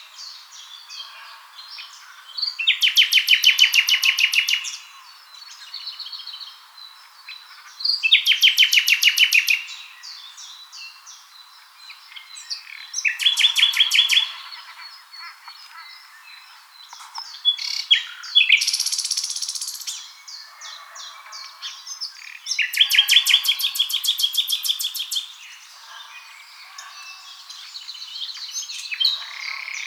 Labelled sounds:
Common Nightingale (Luscinia megarhynchos)
- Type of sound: song